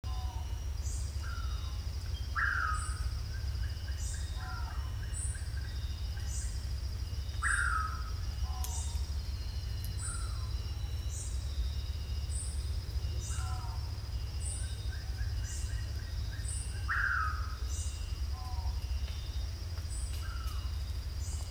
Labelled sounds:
Ocellated Poorwill (Nyctiphrynus ocellatus)
- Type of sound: song
- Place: Centro de Investigación y Conservación de Río Los Amigos (CICRA), Peru
- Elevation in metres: 260
- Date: 2018-07-13 05:30